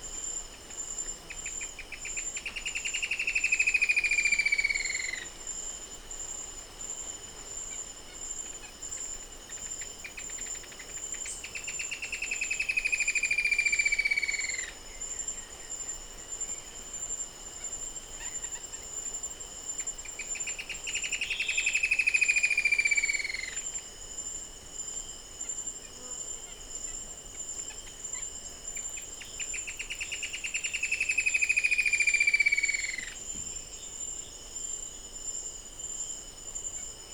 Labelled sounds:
Straight-billed Woodcreeper (Dendroplex picus)
- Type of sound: song